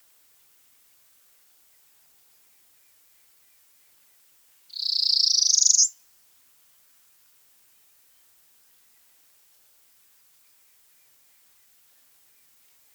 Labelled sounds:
Northern Parula (Setophaga americana)